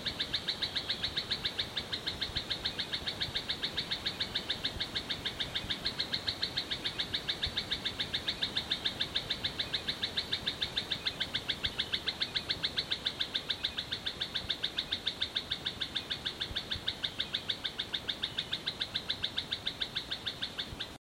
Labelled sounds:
Merida Tapaculo (Scytalopus meridanus)
- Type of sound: song